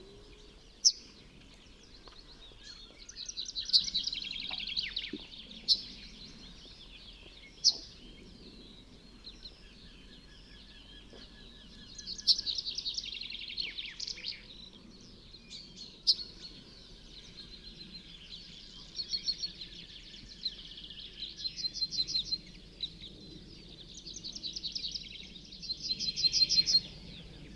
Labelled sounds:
Yellowhammer (Emberiza citrinella)
- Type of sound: call
- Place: Össbyskogen, Mörbylånga Municipality, Kalmar County, Sweden
- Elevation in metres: 10
- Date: 2022-05-01 09:00